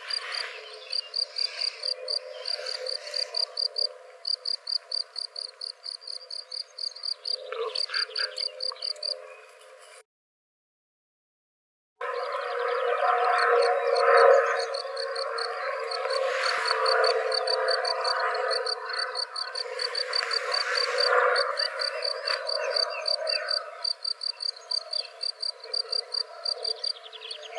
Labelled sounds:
Field Cricket (Gryllus campestris)
- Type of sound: song